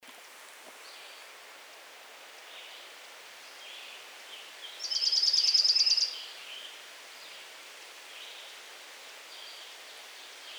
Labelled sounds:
Dark-eyed Junco (Junco hyemalis)
- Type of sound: song
- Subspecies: hyemalis
- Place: Danby (near Spencer), Tompkins County, New York, United States
- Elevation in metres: 500
- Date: 2015-05-24 11:00
- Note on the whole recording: Natural song from a male perched about 10m up in maple amid hemlocks in mixed deciduous-hemlock forest on light slope